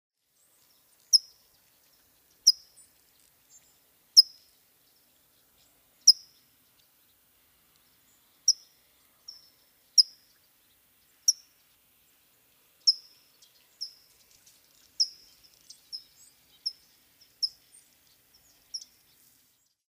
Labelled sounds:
California Towhee (Melozone crissalis)
- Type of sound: call
- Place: Dairymart Ponds, San Diego County, California, United States
- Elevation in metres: 10
- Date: 2018-11-02 07:34